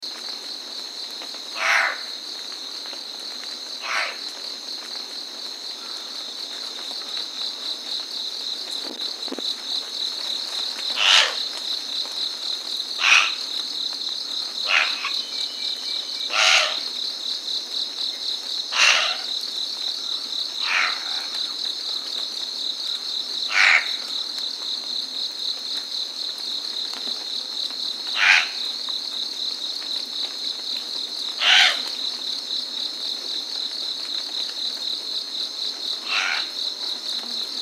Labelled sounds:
Lidth's Jay (Garrulus lidthi)
- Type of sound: call
- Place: Yuwandake area, Amami Island, Japan
- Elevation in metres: 550
- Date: 2013-06-16 08:01
- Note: Same bird as XC155888